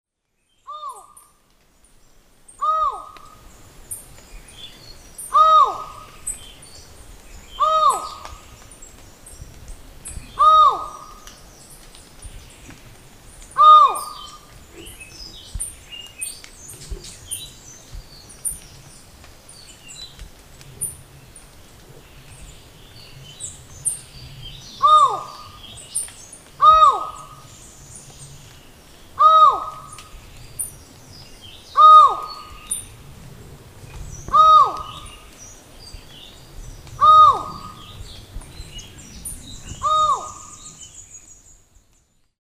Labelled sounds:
Collared Forest Falcon (Micrastur semitorquatus)
- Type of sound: song
- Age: adult
- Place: Mindo, Pichincha, Ecuador
- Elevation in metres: 2050
- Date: 2020-02-06 08:00